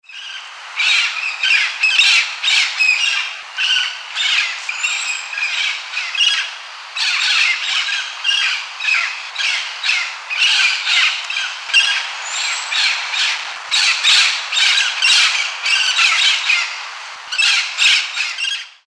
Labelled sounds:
Tucuman Amazon (Amazona tucumana)
- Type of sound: call
- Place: Altos de San Pedro, Villa Giardino, Cordoba, Argentina